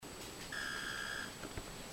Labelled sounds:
Northern Bentbill (Oncostoma cinereigulare)
- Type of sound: call
- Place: Montaña La Estrechura o Crudeza, Guata, Olancho, Honduras
- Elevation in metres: 1400
- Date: 2013-05-04 06:00